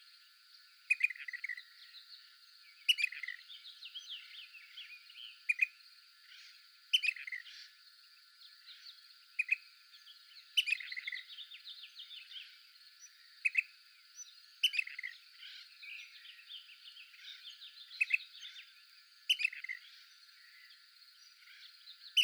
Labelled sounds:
Ash-throated Flycatcher (Myiarchus cinerascens)
- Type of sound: dawn song